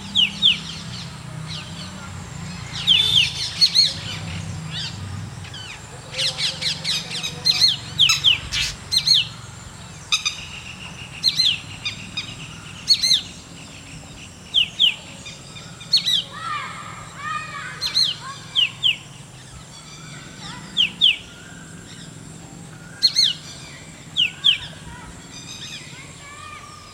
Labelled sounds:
Black Drongo (Dicrurus macrocercus)
- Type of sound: call